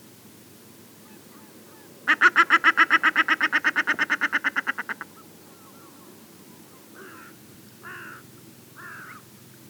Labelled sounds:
Common Shelduck (Tadorna tadorna)
- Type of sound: alarm call, call
- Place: Ringvalkjosen, Brensholmen, Tromsø, Troms Og Finnmark, Norway
- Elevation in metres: 0
- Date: 2020-04-02 17:00